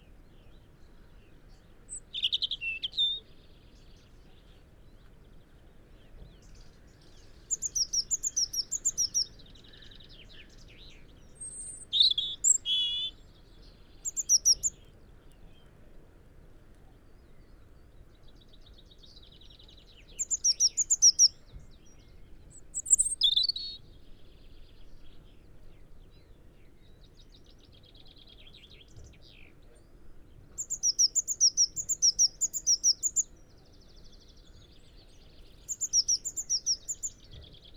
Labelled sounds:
European Robin (Erithacus rubecula)
- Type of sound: song
- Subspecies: melophilus
- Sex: male
- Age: adult
- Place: Ryedale District (near West Lutton), North Yorkshire, England, United Kingdom
- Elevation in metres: 100
- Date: 2023-04-24 07:05